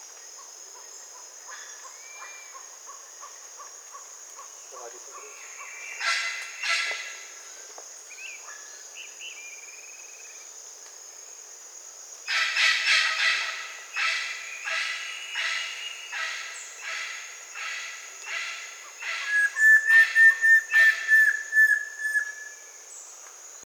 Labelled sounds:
Streak-chested Antpitta (Hylopezus perspicillatus)
- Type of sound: song